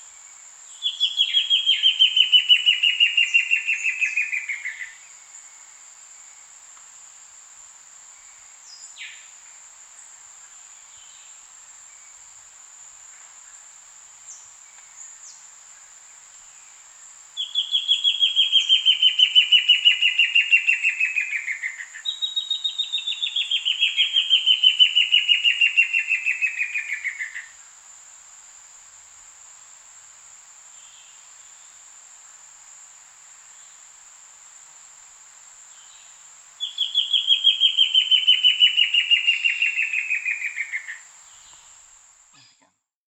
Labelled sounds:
Ash-breasted Antbird (Myrmoborus lugubris)
- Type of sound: song